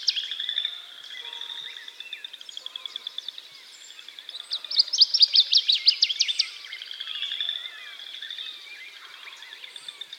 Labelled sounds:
Northern Waterthrush (Parkesia noveboracensis)
- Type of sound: song